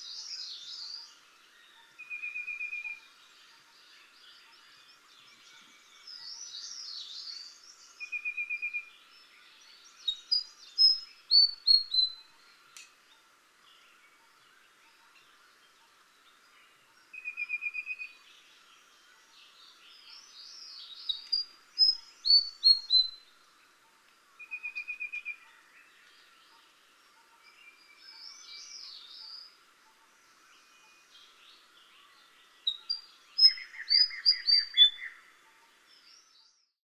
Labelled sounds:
White-throated Fantail (Rhipidura albicollis)
- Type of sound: song